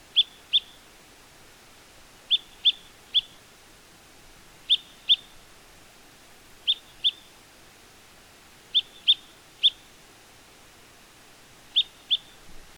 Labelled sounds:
Dark Pewee (Contopus lugubris)
- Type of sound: call
- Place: Virgen del Socorro, Alajuela, Costa Rica
- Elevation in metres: 1200
- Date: 2011-02-10 14:50
- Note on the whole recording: natural vocalization; bird was perched on a distant dead snag